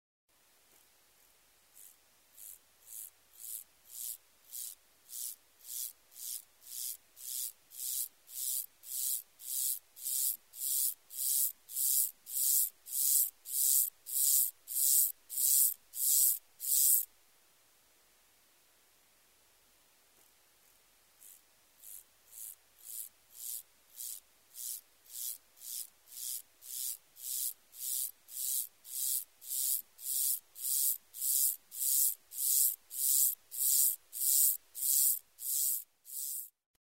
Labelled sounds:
Mottled Grasshopper (Myrmeleotettix maculatus)
- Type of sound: song
- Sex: male
- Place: Lunteren, Ede, Gelderland, Netherlands
- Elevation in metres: 20
- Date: 1993-06-06 15:00